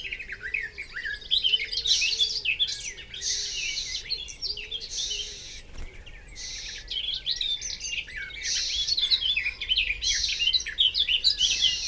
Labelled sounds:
Garden Warbler (Sylvia borin)
- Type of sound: song